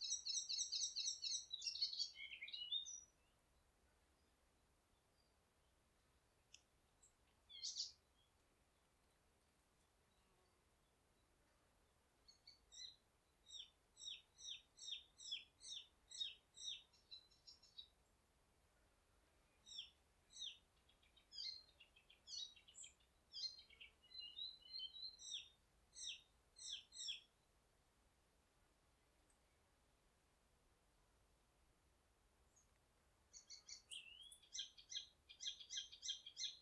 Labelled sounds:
Icterine Warbler (Hippolais icterina)
- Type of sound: song